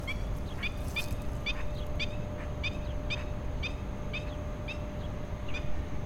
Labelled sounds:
Black-winged Stilt (Himantopus himantopus)
- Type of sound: song
- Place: Tarragonès (near Vilaseca), Tarragona, Cataluña, Spain
- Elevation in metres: 20
- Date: 2020-06-29 09:30